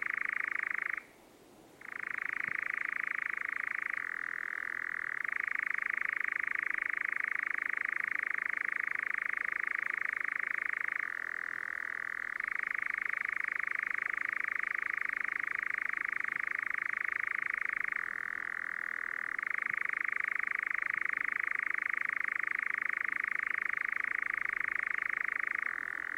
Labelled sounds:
European Nightjar (Caprimulgus europaeus)